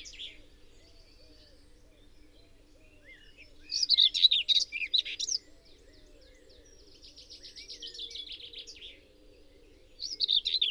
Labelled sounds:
Common Whitethroat (Curruca communis)